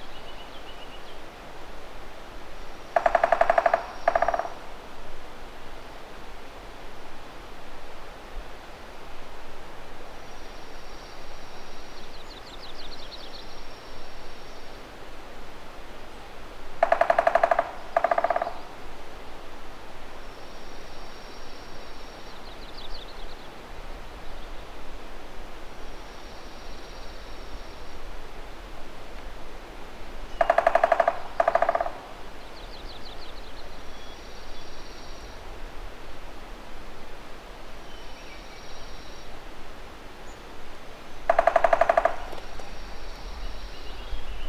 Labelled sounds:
American Three-toed Woodpecker (Picoides dorsalis)
- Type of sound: drumming